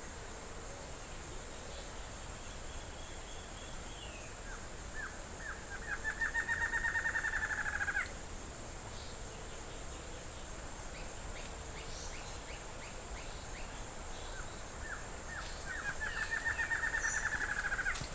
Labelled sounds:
Chestnut-backed Antshrike (Thamnophilus palliatus)
- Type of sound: song